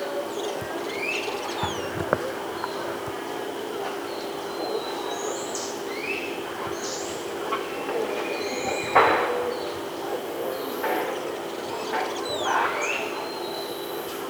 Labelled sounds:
Great Crested Flycatcher (Myiarchus crinitus)
- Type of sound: call
- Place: Lagunillas, Garabito, Provincia de Puntarenas, Costa Rica
- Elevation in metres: 60
- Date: 2024-02-10 17:00